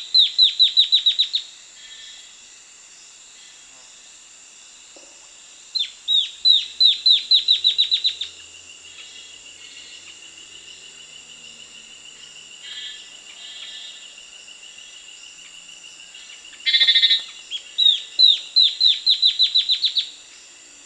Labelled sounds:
Dot-winged Antwren (Microrhopias quixensis)